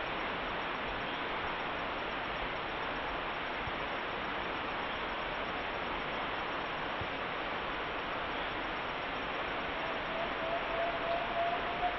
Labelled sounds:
Plain-backed Antpitta (Grallaria haplonota)
- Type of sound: song